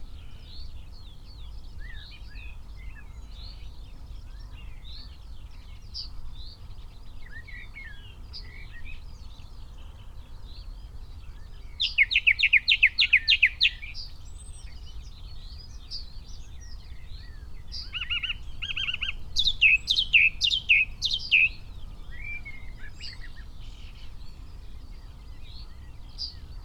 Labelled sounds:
Song Thrush (Turdus philomelos)
- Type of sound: song